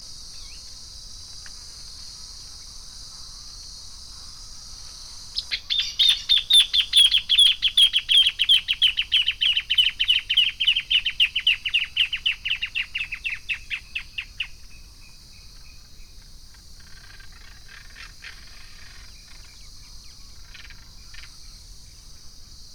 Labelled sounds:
Greater Thornbird (Phacellodomus ruber)
- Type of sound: duet, song
- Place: Pantanal, Pixaim area, Mato Grosso, Brazil
- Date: 2005-08-01 08:30
- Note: ID certainty 100%. (Archiv. tape 379 side A track 35 seq. B)